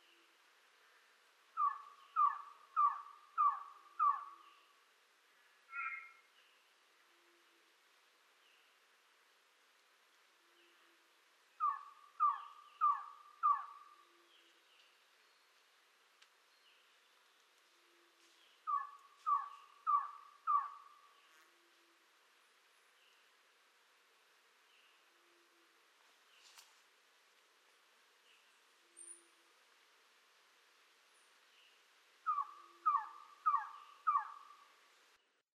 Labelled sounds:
Mountain Trogon (Trogon mexicanus)
- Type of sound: song